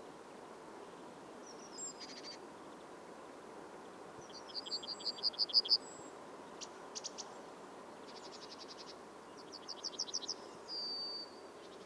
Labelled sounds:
Yellowhammer (Emberiza citrinella)
- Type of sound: song